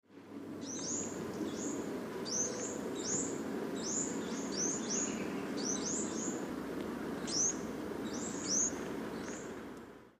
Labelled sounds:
Madeira Firecrest (Regulus madeirensis)
- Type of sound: call
- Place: Poiso, Madeira, Portugal
- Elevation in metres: 1380
- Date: 2011-09-03 09:46
- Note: calls of a family moving through vegetation